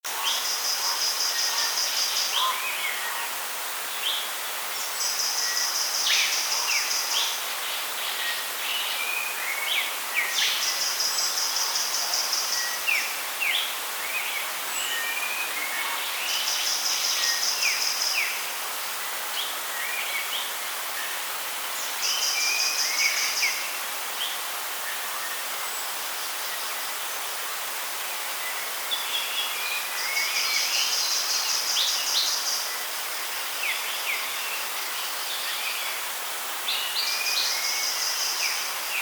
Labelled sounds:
Chapin's Apalis (Apalis chapini)
- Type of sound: song
- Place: Tanzania Ndundulu, Udzungwa Mts, Iringa Region, Tanzania
- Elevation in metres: 1720
- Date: 1991-08-01 07:06